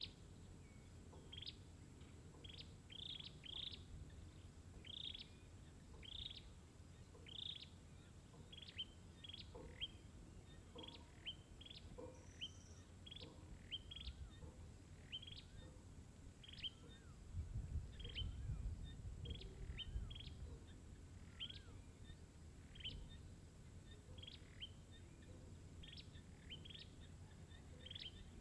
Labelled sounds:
Cambodian Tailorbird (Orthotomus chaktomuk)
- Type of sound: call, song
- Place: Phnom Penh, Russei Keo, Phnom Penh, Cambodia
- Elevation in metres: 10
- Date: 2018-04-19 17:00